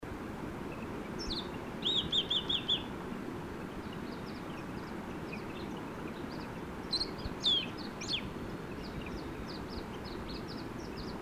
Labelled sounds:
Yellow-breasted Brushfinch (Atlapetes latinuchus)
- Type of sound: song
- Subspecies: spodionotus
- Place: Carchi: Aguas Hediondas, Páramo El Angel, Ecuador
- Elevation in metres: 3600
- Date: 1990-11-17